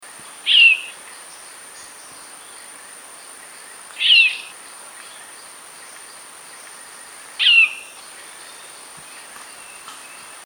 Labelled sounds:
Copper-tailed Starling (Hylopsar cupreocauda)
- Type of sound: call
- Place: Atewa Forest, Ghana
- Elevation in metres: 800
- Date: 2016-04-17